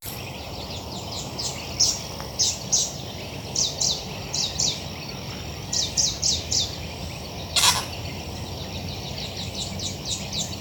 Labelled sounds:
Red-headed Myzomela (Myzomela erythrocephala)
- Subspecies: erythrocephala
- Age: adult
- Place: Charles Darwin University, Darwin Municipality, Northern Territory, Australia
- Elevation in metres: 10
- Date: 2021-05-24 06:37
- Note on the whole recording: vocalisations of birds flitting about in mangroves (background noise from Flying Fox colony, also a gecko)